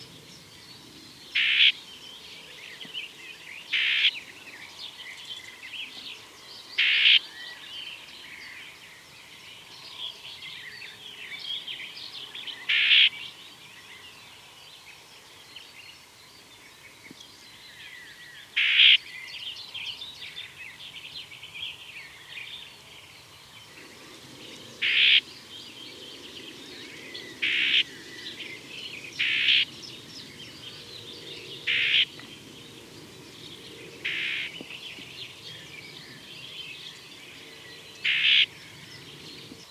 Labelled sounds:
Common Whitethroat (Curruca communis)
- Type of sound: call
- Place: Moisson, Yvelines, Île-de-France, France
- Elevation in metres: 30
- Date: 2018-05-01 08:00